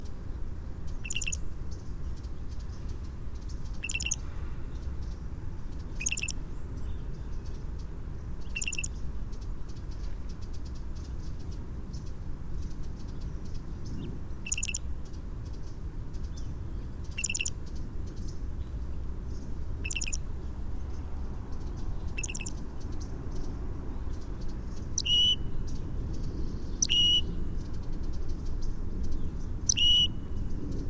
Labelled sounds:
Loggerhead Shrike (Lanius ludovicianus)
- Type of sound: call, song
- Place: Botanical Garden UNAM, Mexico
- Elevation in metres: 2300
- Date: 2013-12-23 07:30
- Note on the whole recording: singing on top a tree